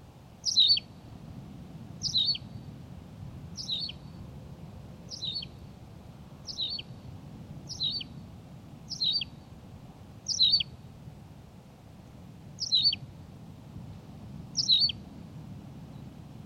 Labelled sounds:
Tawny Pipit (Anthus campestris)
- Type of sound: song